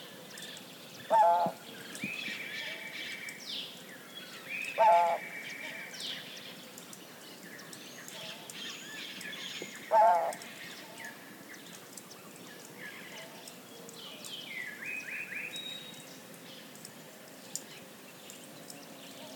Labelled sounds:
Turquoise-browed Motmot (Eumomota superciliosa)
- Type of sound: song
- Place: La Ensenada Lodge, Puntarenas, Costa Rica
- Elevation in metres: 20
- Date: 2022-04-23 09:30